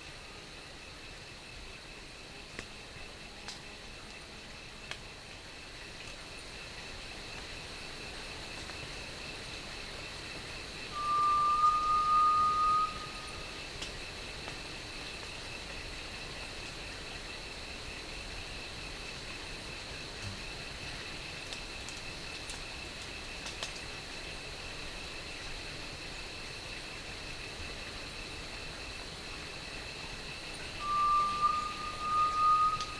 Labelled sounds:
Cinereous Tinamou (Crypturellus cinereus)
- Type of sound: song